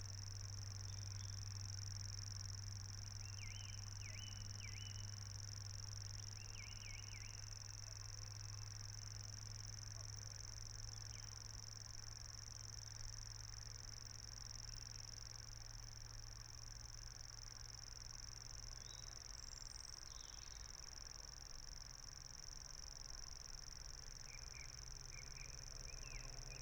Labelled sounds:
Common Grasshopper Warbler (Locustella naevia)
- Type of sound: song